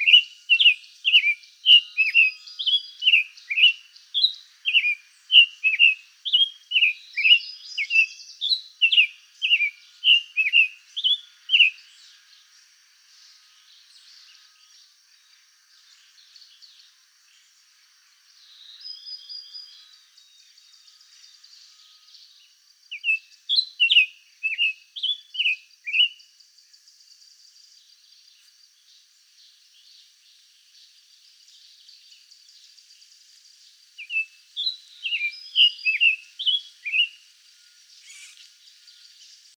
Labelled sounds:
Summer Tanager (Piranga rubra)
- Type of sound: song